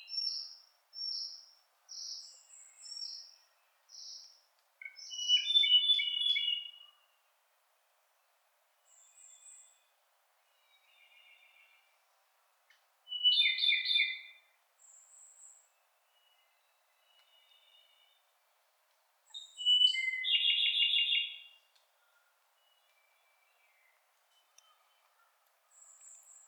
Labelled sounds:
Ryukyu Robin (Larvivora komadori)
- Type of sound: song